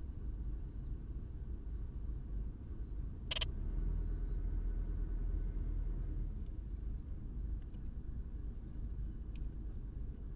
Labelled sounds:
Streak-backed Oriole (Icterus pustulatus)
- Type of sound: call